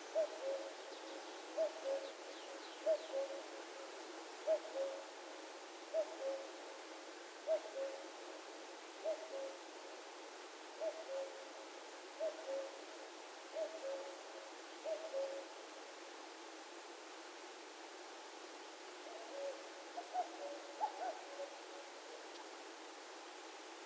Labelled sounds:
Common Cuckoo (Cuculus canorus)
- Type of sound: song